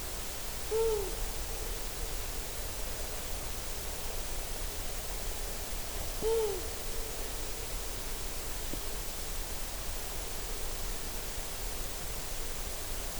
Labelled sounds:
Long-eared Owl (Asio otus)